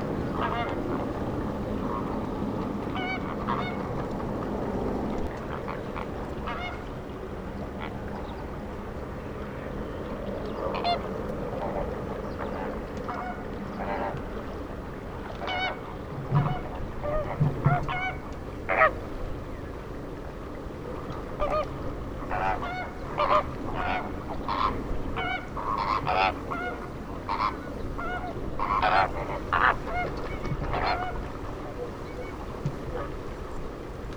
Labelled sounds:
Greater Flamingo (Phoenicopterus roseus)
- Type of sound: call
- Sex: female, male
- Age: adult
- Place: Encanyissada, Montsià (near Amposta), Tarragona, Catalunya, Spain
- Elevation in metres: 0
- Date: 2023-01-26 16:35